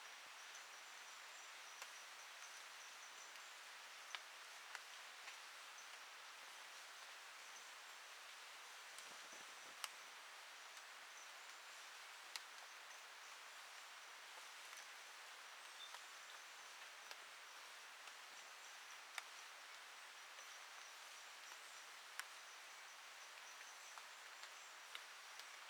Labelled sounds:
Buff-rumped Warbler (Myiothlypis fulvicauda)
- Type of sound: song